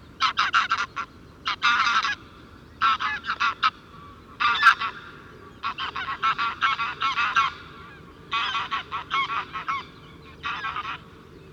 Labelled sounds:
Greylag Goose (Anser anser)
- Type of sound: flight call